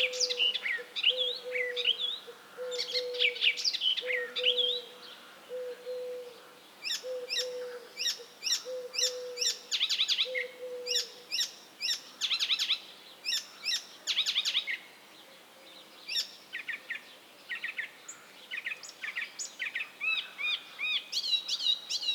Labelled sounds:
Icterine Warbler (Hippolais icterina)
- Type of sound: song